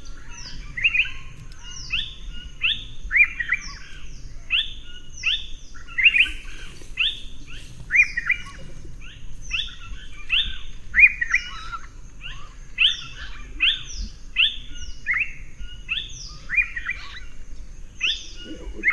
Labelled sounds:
Yellow-browed Bulbul (Acritillas indica)
- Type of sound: call